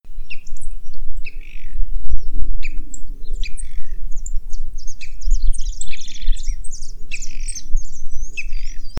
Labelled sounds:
Green-barred Woodpecker (Colaptes melanochloros)
- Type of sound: call
- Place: Parque Estadual do Esphinillo Barra do Quaraí, Brazil
- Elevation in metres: 70
- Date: 2021-11-03 18:04